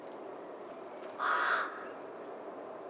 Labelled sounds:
Rook (Corvus frugilegus)
- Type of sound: call
- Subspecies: frugilegus
- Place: IJsselstein, IJsselstein, Utrecht, Netherlands
- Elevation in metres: 0
- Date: 2020-03-24 06:30